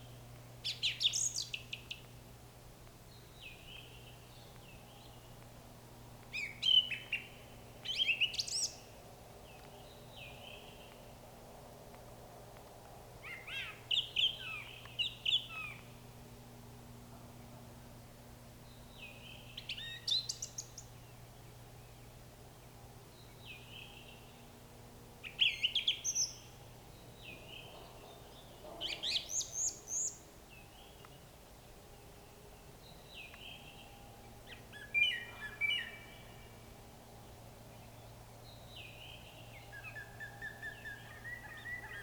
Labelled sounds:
Song Thrush (Turdus philomelos)
- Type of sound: song